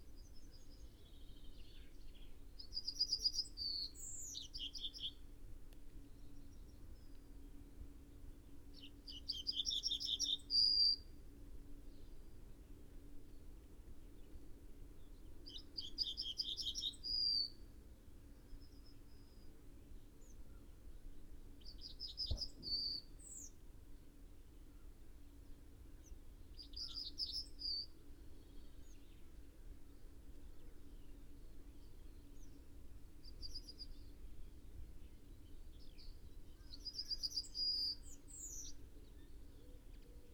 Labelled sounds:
Yellowhammer (Emberiza citrinella)
- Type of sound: song
- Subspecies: citrinella
- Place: Ryedale District (near West Lutton), North Yorkshire, England, United Kingdom
- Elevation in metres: 90
- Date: 2022-01-06 07:42